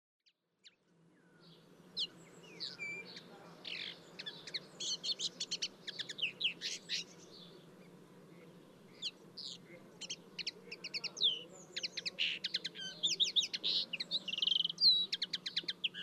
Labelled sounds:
Common Linnet (Linaria cannabina)
- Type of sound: song
- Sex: male
- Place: Bokiny, Podlaskie Voivodeship, Poland
- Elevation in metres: 120
- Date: 2017-04-30 17:30
- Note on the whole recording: habitat: village, bird singing from a spruce tree